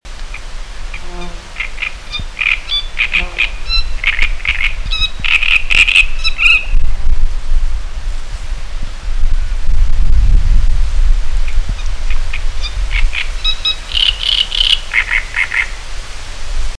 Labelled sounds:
Great Reed Warbler (Acrocephalus arundinaceus)
- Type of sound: song
- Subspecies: zarudnyi
- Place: Topar lakes, Topar, Almaty Province, Kazakhstan
- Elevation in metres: 358
- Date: 2008-06-23 11:00